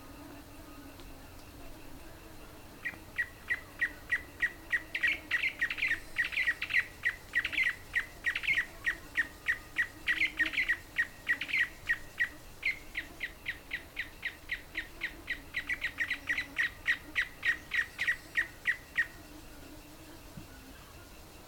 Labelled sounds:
Southern White-fringed Antwren (Formicivora grisea)